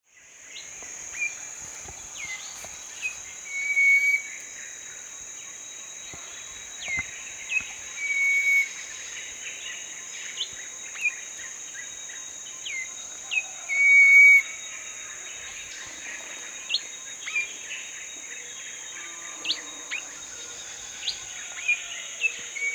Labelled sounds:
Pale-breasted Illadopsis (Illadopsis rufipennis)
- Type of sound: song
- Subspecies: rufipennis
- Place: Main Road, Kakamega Forest, Kenya
- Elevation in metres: 1600
- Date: 2018-11-11 08:40